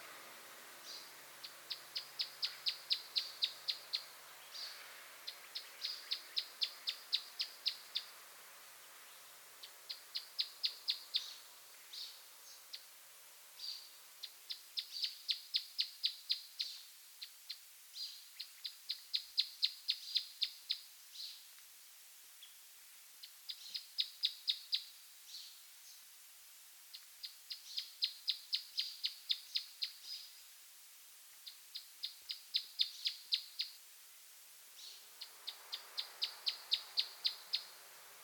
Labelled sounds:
Bolivian Earthcreeper (Tarphonomus harterti)
- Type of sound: call, song
- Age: adult
- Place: Pampa Grande (near Mataral), Florida, Departamento de Santa Cruz, Bolivia
- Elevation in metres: 1400
- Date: 2022-06-07 10:58